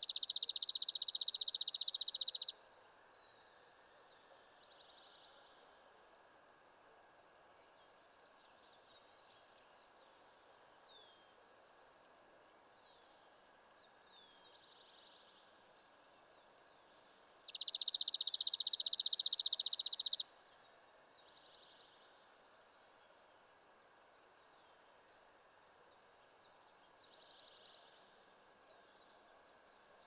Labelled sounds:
Chipping Sparrow (Spizella passerina)
- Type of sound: song